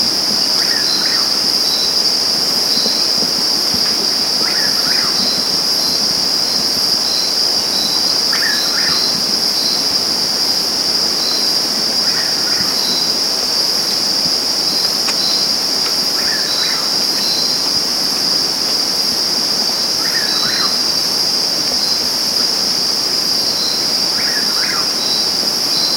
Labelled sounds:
Chuck-will's-widow (Antrostomus carolinensis)
- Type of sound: song
- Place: Kissimmee Prairie State Preserve, Okeechobee County, Florida, United States
- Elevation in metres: 20
- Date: 2018-04-26 00:30
- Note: Bird unseen singing from grass/palmetto prairie